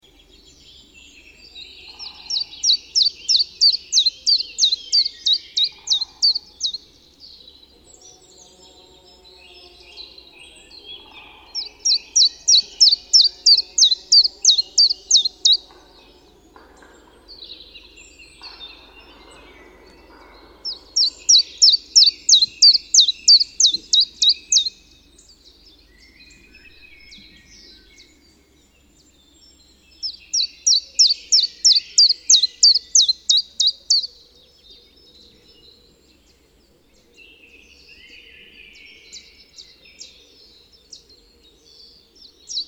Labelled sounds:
Common Chiffchaff (Phylloscopus collybita)
- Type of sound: song
- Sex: male
- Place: Noteć Forest (near Boruszyn), Wielkopolskie Voivodeship, Poland
- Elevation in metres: 70
- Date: 2014-04-11 07:30